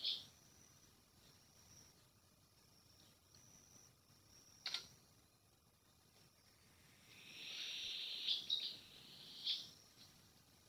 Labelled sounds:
Yapacana Antbird (Aprositornis disjuncta)
- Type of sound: song